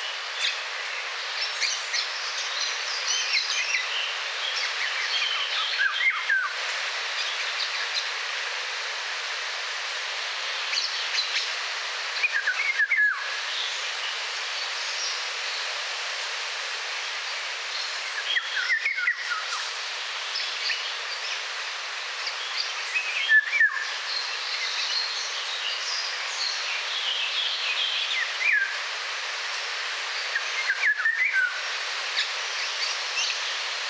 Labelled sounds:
Eurasian Golden Oriole (Oriolus oriolus)